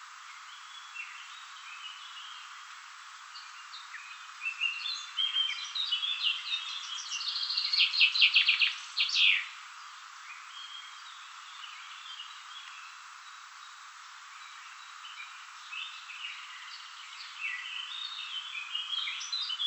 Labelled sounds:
Common Chaffinch (Fringilla coelebs)
- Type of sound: song